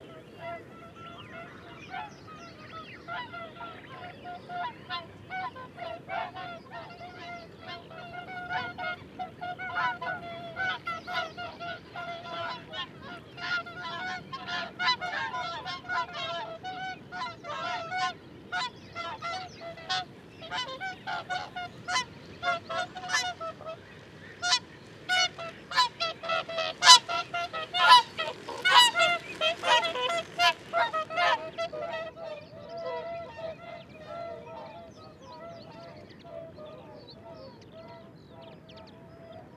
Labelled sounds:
Whooper Swan (Cygnus cygnus)
- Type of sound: flight call
- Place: Wheldrake Ings NR, York, England, United Kingdom
- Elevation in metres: 10
- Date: 2023-03-21 06:30
- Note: flock 30 flying over; unmodified recording